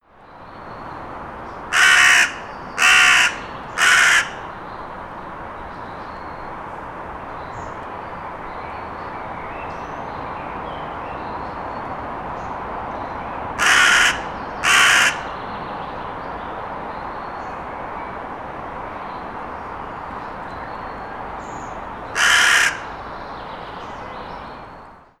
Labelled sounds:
Hooded Crow (Corvus cornix)
- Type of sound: song
- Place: Gothenburg, Göteborg, Västra Götalands län, Sweden
- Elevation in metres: 50
- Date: 2017-06-02 10:00